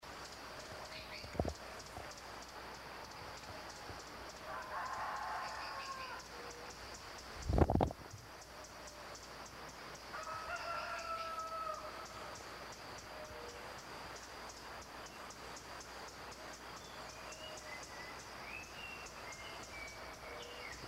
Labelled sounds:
Chestnut-bellied Hummingbird (Saucerottia castaneiventris)
- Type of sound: call
- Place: Soata (Reserva de Aves para Amazilia castaneiventris y Macroagelaius), Colombia
- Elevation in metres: 1980
- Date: 2008-01-01 08:40